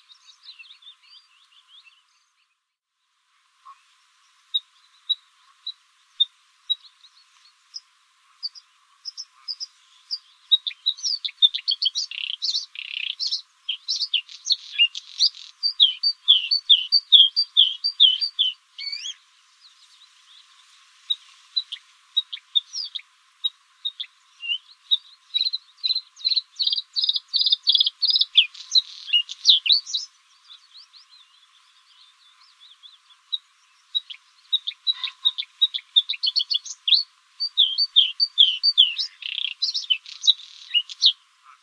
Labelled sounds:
Bluethroat (Luscinia svecica)
- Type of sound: song